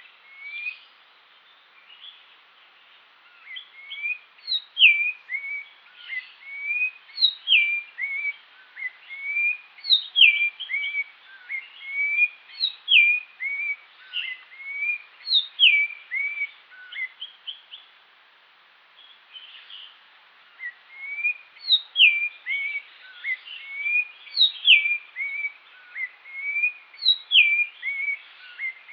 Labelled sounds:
Oriole Warbler (Hypergerus atriceps)
- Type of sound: song